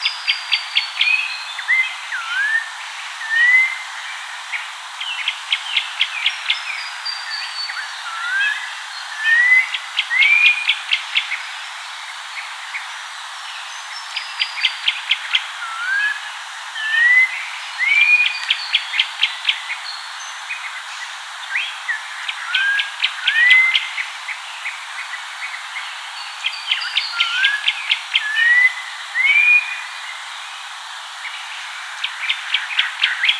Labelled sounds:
Tanzanian Illadopsis (Illadopsis distans)
- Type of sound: call, song
- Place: Mafuta_to_Ubiri_Village_muddy_forest_road_artifical_halfway_point_South_Ukingu_(aka_Nguru)_Tanzania_(600-740m), Tanzania
- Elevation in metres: 650
- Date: 2021-09-06 06:28
- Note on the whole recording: Same as XC736668